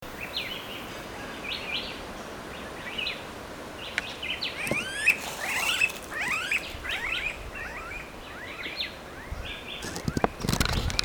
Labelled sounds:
Smooth-billed Ani (Crotophaga ani)
- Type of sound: song
- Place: Guanaja, Roland´s Garden Guesthouse, Honduras
- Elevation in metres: 70
- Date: 2018-04-14 09:30